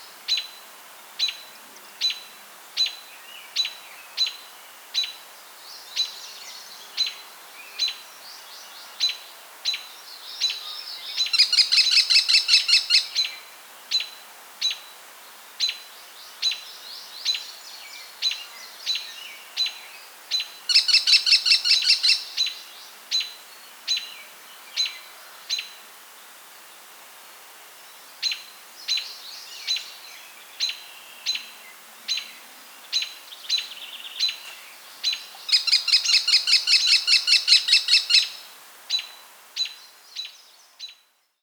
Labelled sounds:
American Kestrel (Falco sparverius)
- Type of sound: call